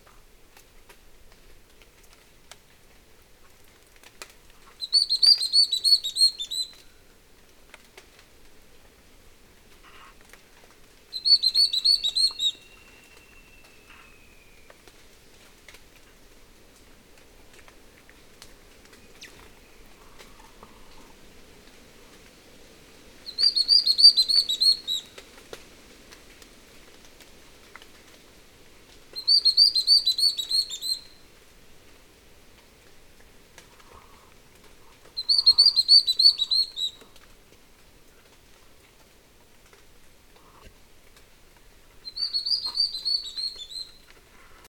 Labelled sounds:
White-bibbed Antbird (Myrmoderus loricatus)
- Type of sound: song